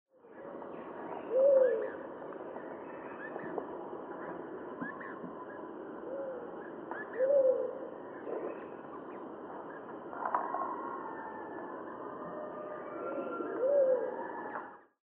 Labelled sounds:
Tolima Dove (Leptotila conoveri)
- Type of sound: song
- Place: Reserva Natural Gaia, Ibagué, Tolima, Colombia
- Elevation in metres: 1400
- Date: 2016-06-01 06:19